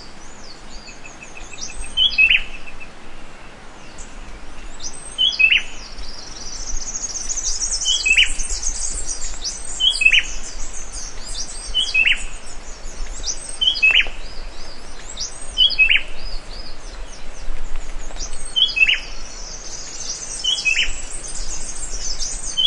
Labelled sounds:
Grey-breasted Wood Wren (Henicorhina leucophrys)
- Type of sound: song